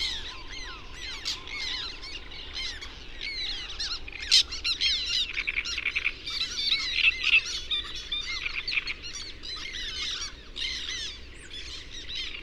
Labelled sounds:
Black Tern (Chlidonias niger)